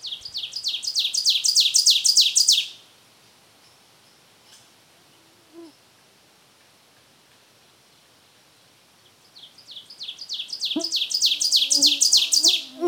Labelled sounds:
Ovenbird (Seiurus aurocapilla)
- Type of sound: song